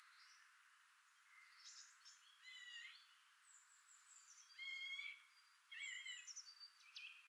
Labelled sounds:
Middle Spotted Woodpecker (Dendrocoptes medius)
- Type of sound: song
- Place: Dahme-Spreewald (near Königs Wusterhausen), Brandenburg, Germany
- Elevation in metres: 40
- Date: 2023-02-04 09:17